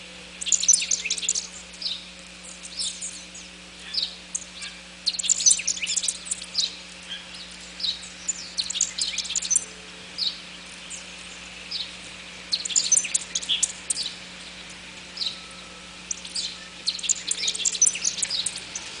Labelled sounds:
Green-chinned Euphonia (Euphonia chalybea)
- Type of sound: song
- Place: Vidal Ramos, Santa Catarina, Brazil
- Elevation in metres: 360
- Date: 2011-08-21 09:17